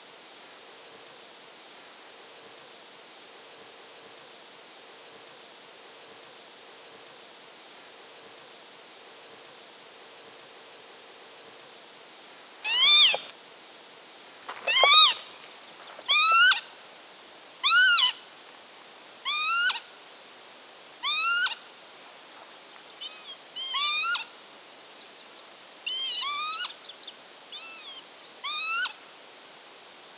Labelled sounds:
Northern Lapwing (Vanellus vanellus)
- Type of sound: alarm call